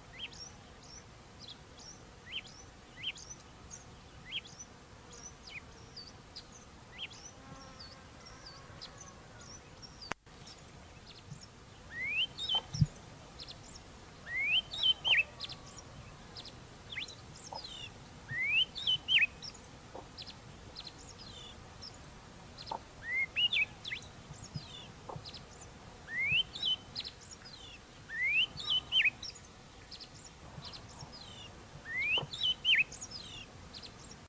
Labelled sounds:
Chiguanco Thrush (Turdus chiguanco)
- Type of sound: song